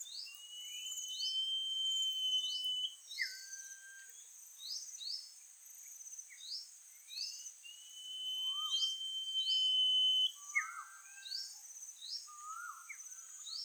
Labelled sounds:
Common Iora (Aegithina tiphia)
- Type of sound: song